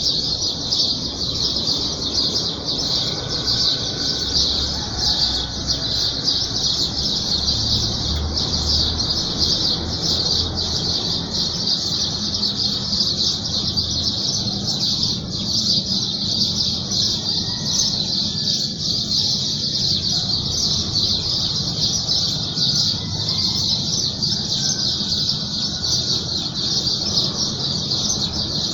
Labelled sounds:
House Sparrow (Passer domesticus)
- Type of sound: call, song
- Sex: female, male
- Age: adult, juvenile, nestling
- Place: Centro Suroeste de la Ciudad, Holguín, Cuba
- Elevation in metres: 130
- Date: 2022-05-25 05:30